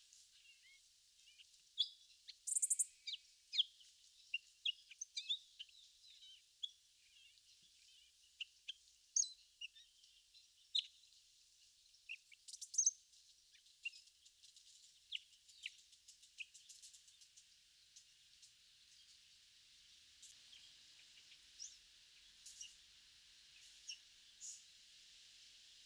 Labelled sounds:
Grey Silky-flycatcher (Ptiliogonys cinereus)
- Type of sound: song